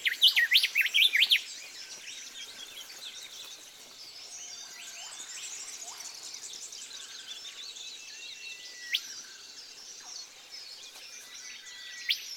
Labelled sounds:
Rufous Whistler (Pachycephala rufiventris)
- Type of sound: song